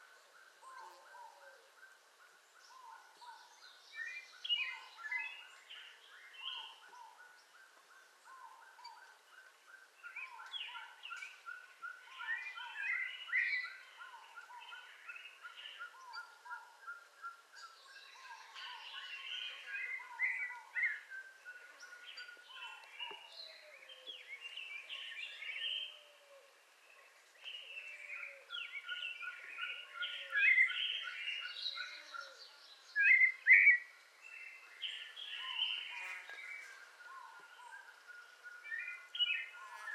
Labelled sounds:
Rufous-backed Thrush (Turdus rufopalliatus)
- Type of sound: song